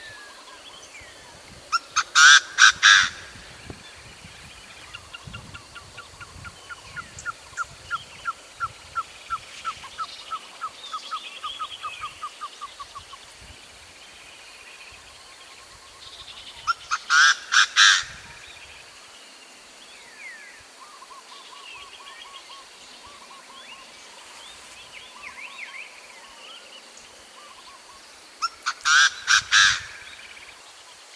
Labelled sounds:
Chinese Francolin (Francolinus pintadeanus)
- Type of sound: song
- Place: Cat Tien - grassland area, Vietnam
- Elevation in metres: 120
- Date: 2018-03-23 07:30
- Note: In tall grass next to stubble fields. Open grasslands south of park HQ